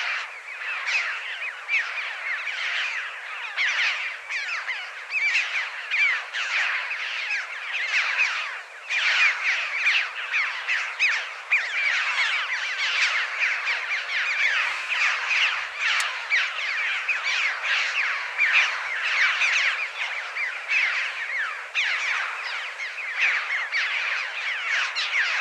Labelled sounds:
Red-billed Chough (Pyrrhocorax pyrrhocorax)
- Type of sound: call